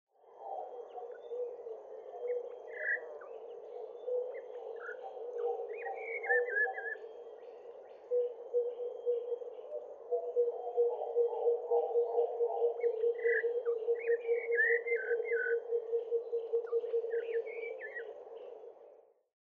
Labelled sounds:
Tambourine Dove (Turtur tympanistria)
- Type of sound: song
- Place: St Lucia area, Kwazulu-Natal, South Africa
- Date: 2014-11-01 16:00